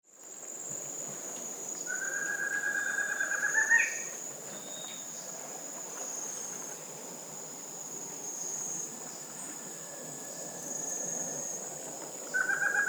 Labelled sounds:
Black-crowned Antshrike (Thamnophilus atrinucha)
- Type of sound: song
- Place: El Valle-Utría National Park Trail, Colombia
- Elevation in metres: 30
- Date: 2017-01-26 07:19